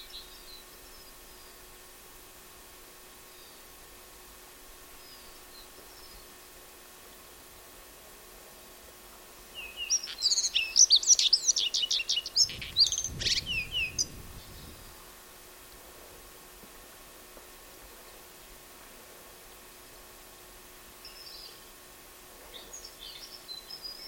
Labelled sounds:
Przevalski's Redstart (Phoenicurus alaschanicus)
- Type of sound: song